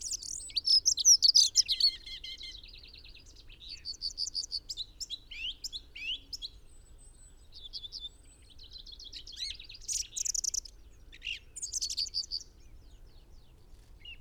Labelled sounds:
Song Thrush (Turdus philomelos)
- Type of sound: song